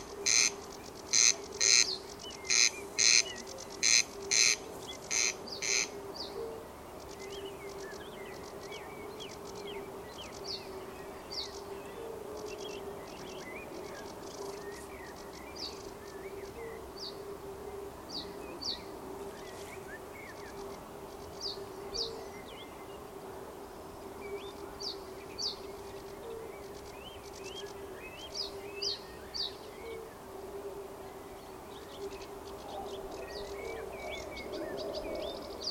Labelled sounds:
Corn Crake (Crex crex)
- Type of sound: song